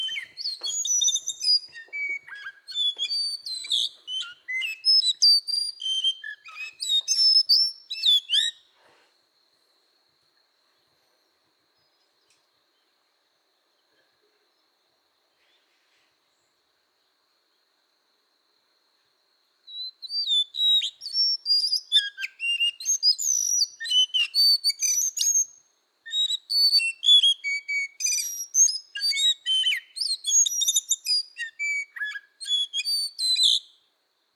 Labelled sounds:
Blue Whistling Thrush (Myophonus caeruleus)
- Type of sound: dawn song, song
- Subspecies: caeruleus
- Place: Pak Sha O, Sai Kung District, New Territories, Hong Kong, China
- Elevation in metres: 70
- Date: 2021-11-17 06:00